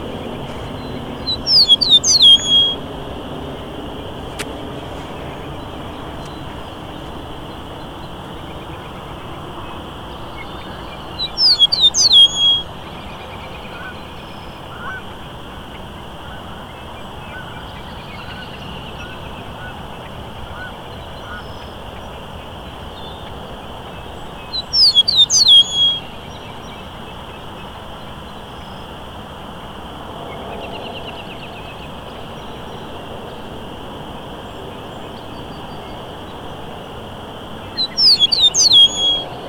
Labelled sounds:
Eastern Meadowlark (Sturnella magna)
- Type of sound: song
- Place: Michigan, Oakwoods Metropark, United States
- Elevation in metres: 185
- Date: 2007-03-23